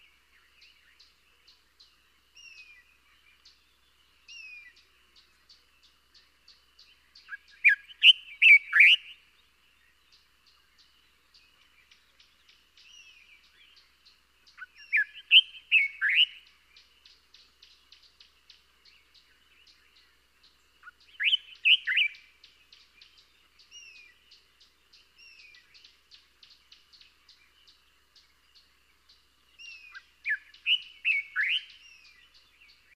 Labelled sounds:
Dark-capped Bulbul (Pycnonotus tricolor)
- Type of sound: song